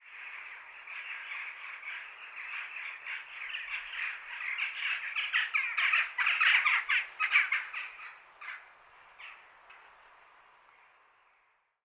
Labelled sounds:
Western Jackdaw (Coloeus monedula)
- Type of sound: flight call
- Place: Brederolaan, Eindhoven, Noord-Brabant, Netherlands
- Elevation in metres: 20
- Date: 2017-01-29 17:13